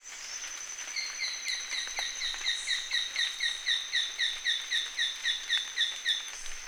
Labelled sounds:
Western Woodhaunter (Automolus virgatus)
- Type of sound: song
- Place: San Miguel de los Bancos (near Escalera), Cantón San Miguel de Los Bancos, Pichincha, Ecuador
- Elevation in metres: 750
- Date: 2023-11-19 07:30